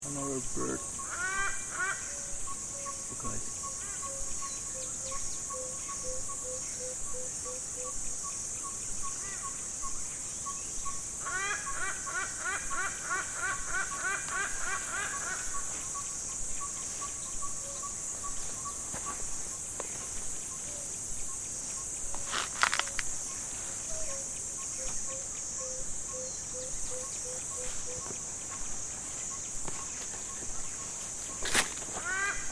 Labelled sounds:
Black-and-white-casqued Hornbill (Bycanistes subcylindricus)
- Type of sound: song
- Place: Mbam et Djerem National Park, main forest transect, ecotone savanna-forest, Cameroon
- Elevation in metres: 800
- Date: 2019-03-06 09:00
- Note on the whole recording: Same male as XC468036, but two minutes later